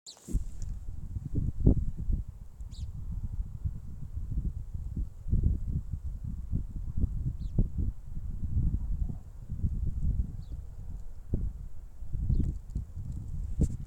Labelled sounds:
Richard's Pipit (Anthus richardi)
- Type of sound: flight call
- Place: Vivaro, Province of Pordenone, Friuli-Venezia Giulia, Italy
- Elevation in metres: 140
- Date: 2023-09-26 07:43